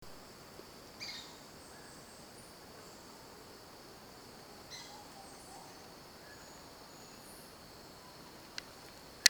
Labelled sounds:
Stub-tailed Spadebill (Platyrinchus cancrominus)
- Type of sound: call
- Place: Pico Dama, Gracias a Dios Department, Honduras
- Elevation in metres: 280
- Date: 2016-09-24 07:00